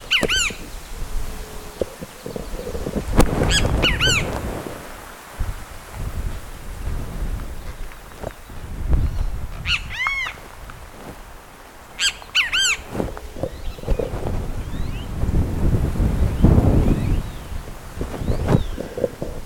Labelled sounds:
Great Kiskadee (Pitangus sulphuratus)
- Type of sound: call
- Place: Estero Llano Grande SP, Texas, United States
- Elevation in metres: 20
- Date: 2023-04-22 16:00
- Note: Recorded with my ZOOM H5 Handy Recorder and High Pass Filter applied with Audacity Two birds sitting next to the trail at a distance from each other